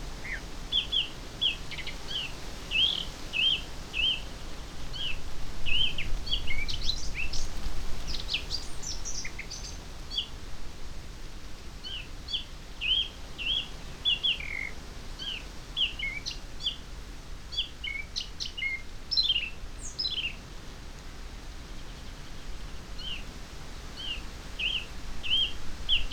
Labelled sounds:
Eurasian Blackcap (Sylvia atricapilla)